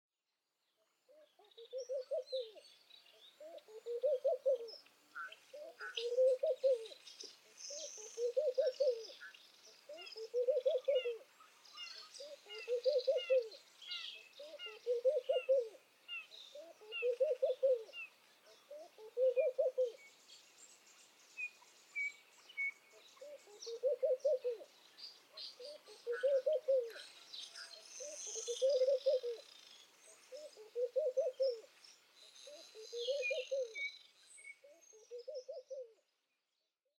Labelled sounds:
Laughing Dove (Spilopelia senegalensis)
- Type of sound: call
- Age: adult
- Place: City of Matlosana (near Klerksdorp), Southern DC, North West, South Africa
- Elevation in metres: 1400
- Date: 2022-04-03 08:00
- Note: Calling from well-developed Woodland against steep hill